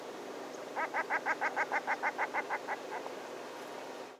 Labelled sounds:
Common Shelduck (Tadorna tadorna)
- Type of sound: call
- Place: Bad Dürkheim (near Bockenheim an der Weinstraße), Rheinland-Pfalz, Germany
- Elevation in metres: 130
- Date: 2020-03-08 10:00